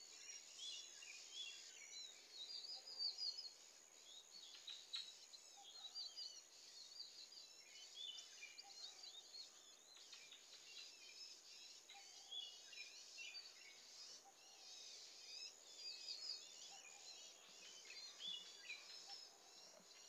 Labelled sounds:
Vinous-throated Parrotbill (Sinosuthora webbiana)